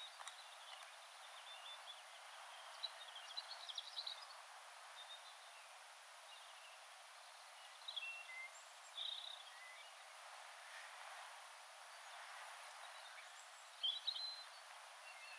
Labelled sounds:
European Nightjar (Caprimulgus europaeus)